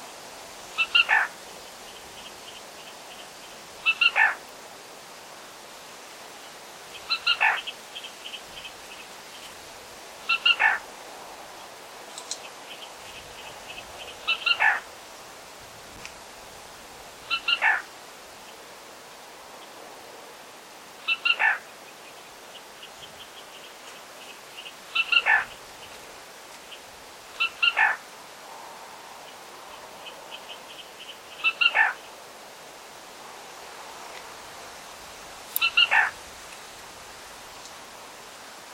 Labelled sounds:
Black Rail (Laterallus jamaicensis)
- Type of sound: song